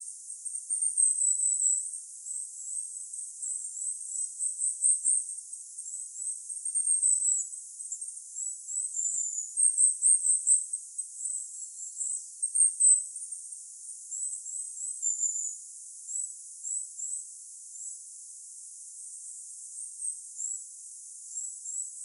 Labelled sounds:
Long-tailed Tit (Aegithalos caudatus)
- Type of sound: alarm call, call
- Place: Siebentischwald, Augsburg, Bavarian Swabia, Bavaria, Germany
- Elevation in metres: 500
- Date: 2014-10-18 12:00